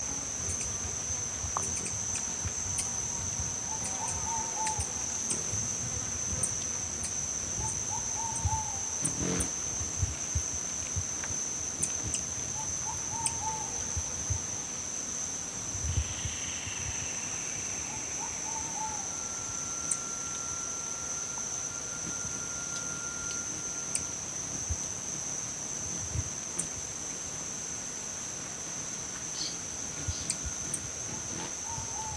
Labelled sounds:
Fiery-tailed Awlbill (Avocettula recurvirostris)
- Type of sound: call
- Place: Carajás, Aguas Claras area, Pará, Brazil
- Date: 2005-01-11 12:00
- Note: ID certainty 100%. (Archiv. tape 352 side A track 23 seq. C)